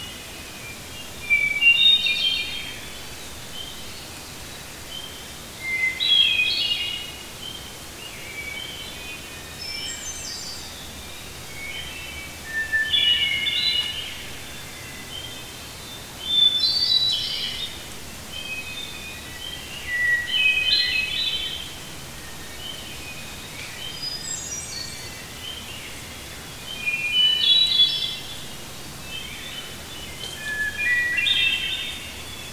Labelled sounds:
Hermit Thrush (Catharus guttatus)